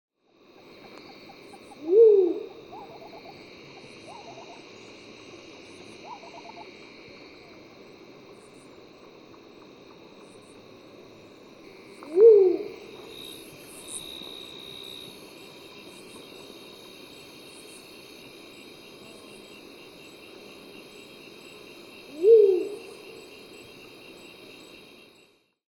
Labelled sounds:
African Wood Owl (Strix woodfordii)
- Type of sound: call
- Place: Nyachisala Forest, Kakoma, Mwinilunga, Northwestern Province, Zambia
- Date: 2019-09-17 19:00
- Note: A bit low pitched, but presumably this species